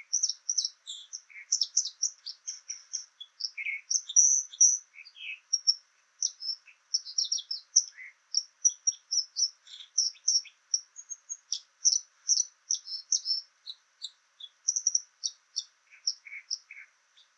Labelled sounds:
White-throated Dipper (Cinclus cinclus)
- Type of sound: song